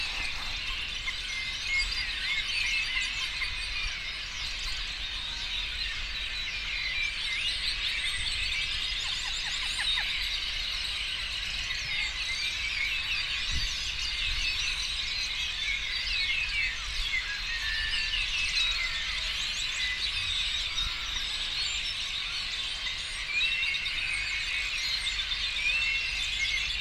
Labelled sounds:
Spotless Starling (Sturnus unicolor)
- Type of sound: call, song
- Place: Tierra de Trujillo (near Trujillo), Cáceres, Extremadura, Spain
- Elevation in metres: 500
- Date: 2019-03-24 06:47